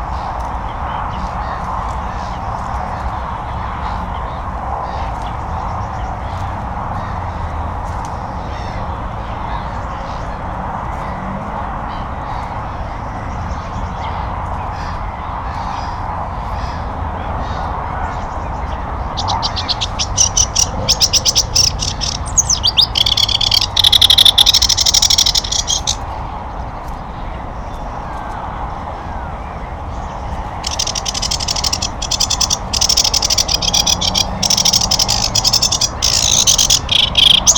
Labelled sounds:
Sedge Warbler (Acrocephalus schoenobaenus)
- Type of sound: song